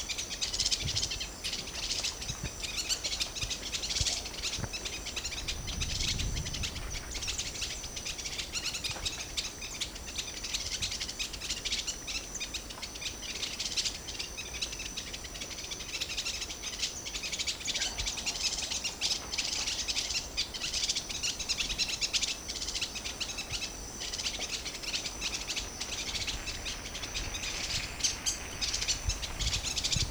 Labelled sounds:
Chestnut-crested Yuhina (Staphida everetti)
- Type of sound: call
- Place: Mount. Trusmadi, Malaysia
- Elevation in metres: 1300
- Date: 2023-08-03 15:40